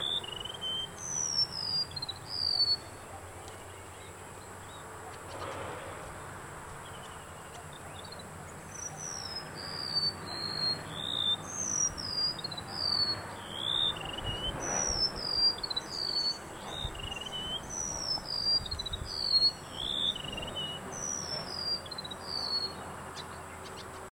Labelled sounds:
Golden-bellied Gerygone (Gerygone sulphurea)
- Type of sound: song